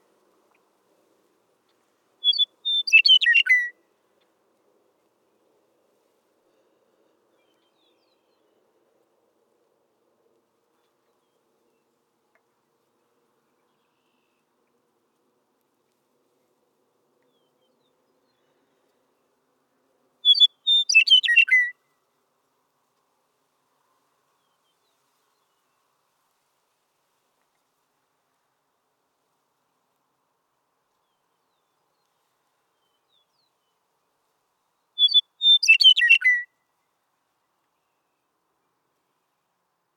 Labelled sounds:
Western Meadowlark (Sturnella neglecta)
- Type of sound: song